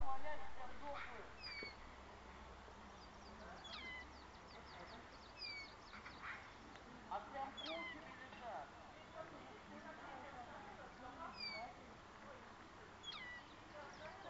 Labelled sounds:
Common Linnet (Linaria cannabina)
- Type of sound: call
- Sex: female
- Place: Urzhumka, Zvenigovsky District, Mari El Republic, Russian Federation
- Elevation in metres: 60
- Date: 2013-06-01 08:30